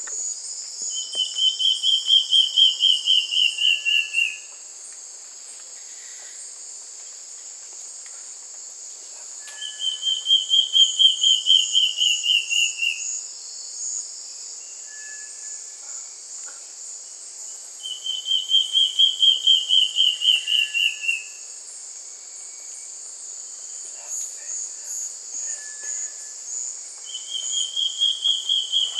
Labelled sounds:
Black-faced Antbird (Myrmoborus myotherinus)
- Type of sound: song
- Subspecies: elegans
- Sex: male
- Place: Sani Lodge, Sucumbíos, Ecuador
- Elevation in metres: 240
- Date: 2019-05-05 10:00